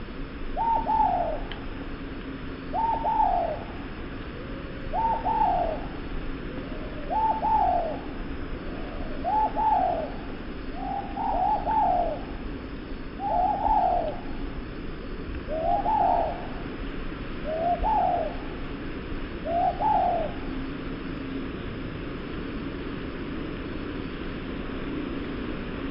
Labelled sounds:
Ochre-bellied Boobook (Ninox ochracea)
- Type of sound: song
- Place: Sulawesi: Tangkoko hills, Indonesia
- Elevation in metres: 90
- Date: 2017-07-29 04:00